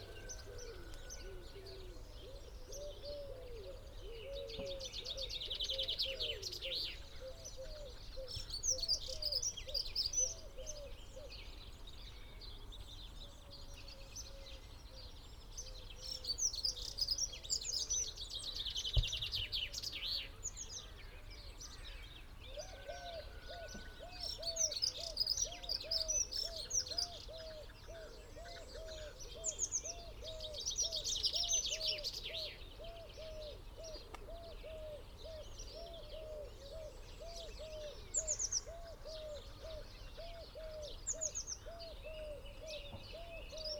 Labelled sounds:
Dunnock (Prunella modularis)
- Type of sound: song